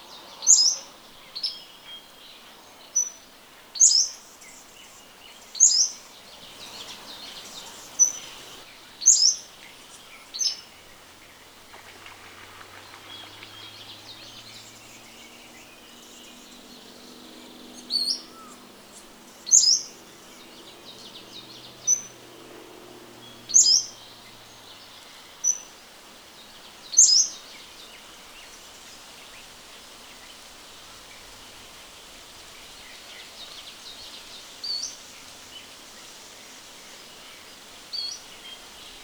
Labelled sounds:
Pacific-slope Flycatcher (Empidonax difficilis)
- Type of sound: call